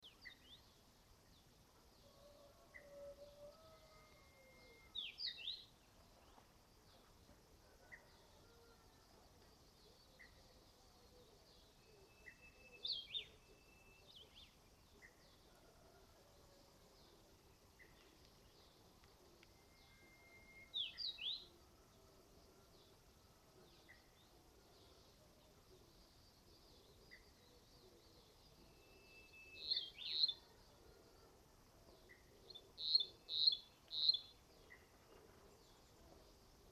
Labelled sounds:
Russet Bush Warbler (Locustella mandelli)
- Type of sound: call
- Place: Lava, Darjeeling, West Bengal, India
- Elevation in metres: 2100
- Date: 2016-03-11 07:00